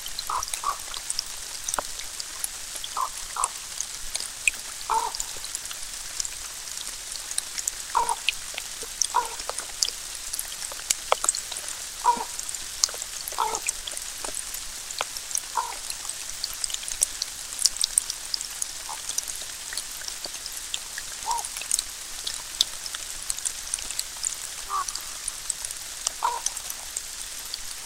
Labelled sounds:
Northern Raven (Corvus corax)
- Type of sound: call